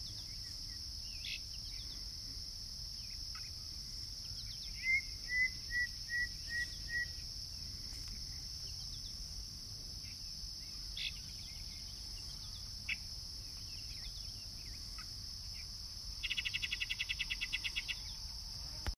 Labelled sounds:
Yellow-breasted Chat (Icteria virens)